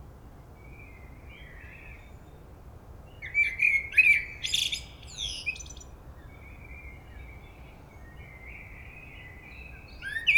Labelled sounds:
Common Blackbird (Turdus merula)
- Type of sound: song